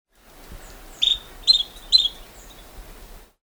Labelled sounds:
Hangnest Tody-Tyrant (Hemitriccus nidipendulus)
- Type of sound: song
- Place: Ilha Paraiso, Jaguaripe, Bahia., Brazil
- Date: 2009-11-27 9:58